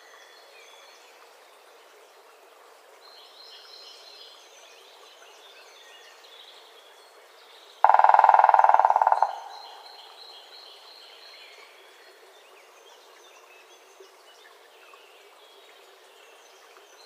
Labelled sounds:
Grey-headed Woodpecker (Picus canus)